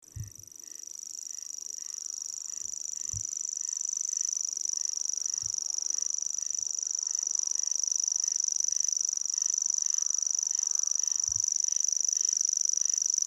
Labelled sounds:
Common Grasshopper Warbler (Locustella naevia)
- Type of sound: song
- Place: Hauninen, Raisio, Finland
- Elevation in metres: 20
- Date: 2007-07-17